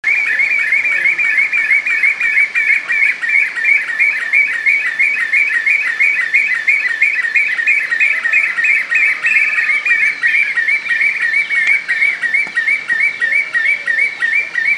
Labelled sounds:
Black-fronted Nunbird (Monasa nigrifrons)
- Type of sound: song
- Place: Santa Rita do Novo Destino, Goiás, Chácara Jayrson, Brazil
- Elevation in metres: 500
- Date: 2018-06-29 7:28